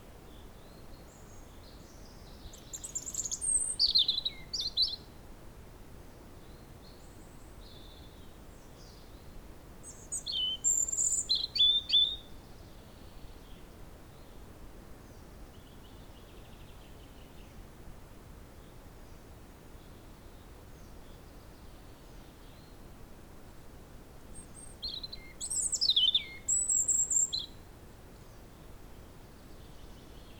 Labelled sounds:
European Robin (Erithacus rubecula)
- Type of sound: song
- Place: Tichovodská dolina, Slovakia
- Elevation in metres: 1143
- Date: 2012-05-10 13:30
- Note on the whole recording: cut from long accoustic monitoring, no filtering